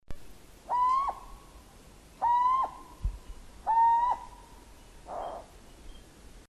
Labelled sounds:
Philippine Scops Owl (Otus megalotis)
- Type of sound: song
- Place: Mount Data, Luzon, Philippines
- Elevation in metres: 2300
- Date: 2007-03-11